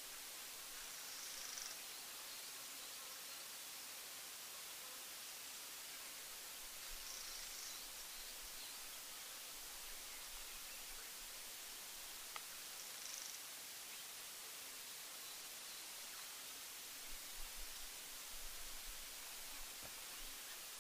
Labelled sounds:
Mistle Thrush (Turdus viscivorus)